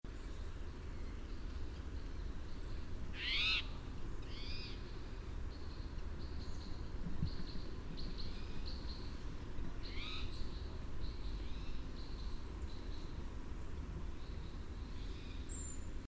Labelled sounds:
Red Crossbill (Loxia curvirostra)
- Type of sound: flight call
- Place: Point Defiance Park, Tacoma, Pierce County, Washington, United States
- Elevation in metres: 75
- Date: 2009-09-20 10:00
- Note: flying over in mixed Douglas-fir/Western Hemlock forest, type 3 in same area